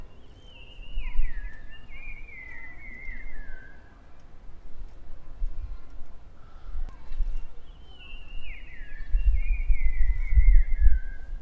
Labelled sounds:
Black-crowned Tchagra (Tchagra senegalus)
- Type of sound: song
- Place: Kolwezi, Kolwezi, Katanga, Congo (Democratic Republic)
- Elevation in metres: 1500
- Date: 2017-09-06 08:00
- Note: Recording modified to cut some background sounds. Bird perched in tree about 10ft. above ground. Second growth scrub in rural/residential habitat